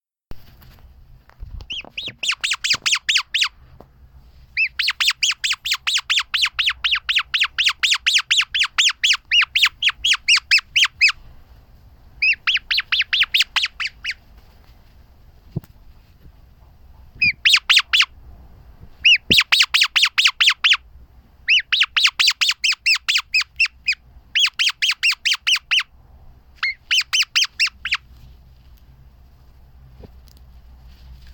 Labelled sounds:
Wilson's Storm Petrel (Oceanites oceanicus)
- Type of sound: alarm call, call
- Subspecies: exasperatus
- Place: Antarctic Peninsula, Antarctica
- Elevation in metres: -200
- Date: 2022-02-28 09:00
- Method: field recording, in the hand
- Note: subspecies by location